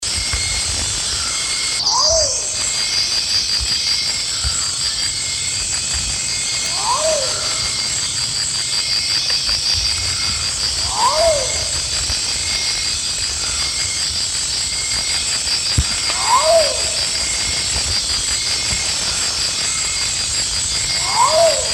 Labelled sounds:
Long-tailed Potoo (Nyctibius aethereus)
- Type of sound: song
- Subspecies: longicaudatus
- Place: Orellana: 'Maxus' road km 40 (30 km SSE Pompeya), Ecuador
- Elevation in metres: 250
- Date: 1994-07-19 18:45